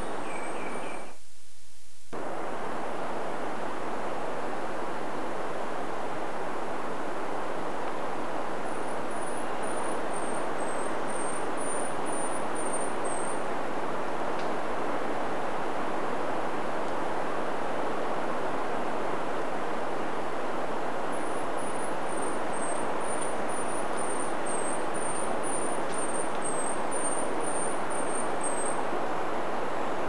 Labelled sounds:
Olive-striped Flycatcher (Mionectes olivaceus)
- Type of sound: song